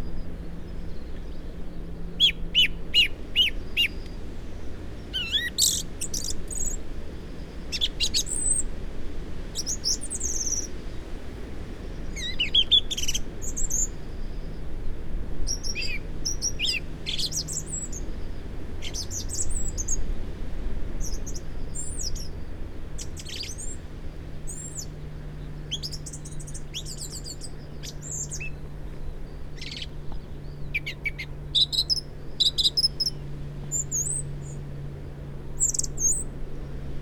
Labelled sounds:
Song Thrush (Turdus philomelos)
- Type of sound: song